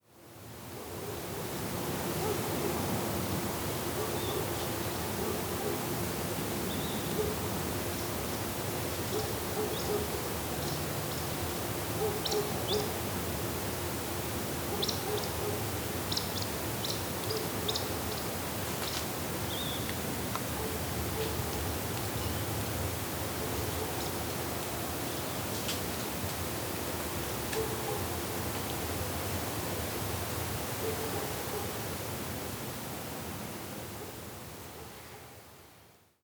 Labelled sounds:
Eurasian Woodcock (Scolopax rusticola)
- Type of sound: call, song
- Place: Naturpark Stromberg-Heuchelberg, Baden-Württemberg, Germany
- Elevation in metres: 300
- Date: 2019-06-13 22:27